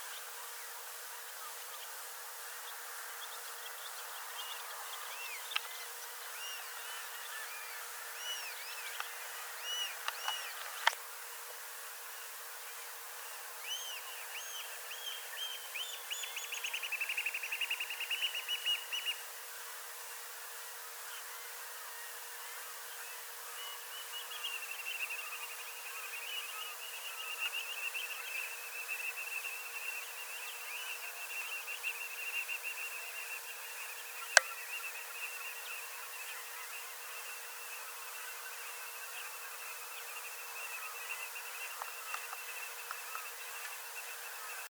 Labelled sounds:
American Oystercatcher (Haematopus palliatus)
- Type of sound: call
- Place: Causeway to Chincoteague, Accomack, Virginia, United States
- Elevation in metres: 0
- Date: 1992-06-23
- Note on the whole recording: Distant recording of first single calls then excited pair duet from saltmarsh